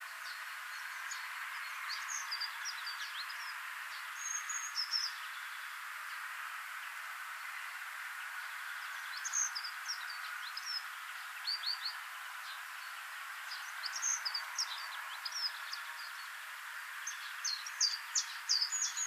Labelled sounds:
Eurasian Blue Tit (Cyanistes caeruleus)
- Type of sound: call
- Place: Neuburg-Schrobenhausen (near Neuburg), Oberbayern, Bayern, Germany
- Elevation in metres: 380
- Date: 2015-03-28 08:30
- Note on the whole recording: -at rim of mixed forest in an 'snag-tree area'-- sound was trapped! ...sorry for the cars; and farmer machines nearby at the fields !!! -- "Vielen Dank an Hr. Maximilian R.! -der meinen recorder Vorort Brachte"--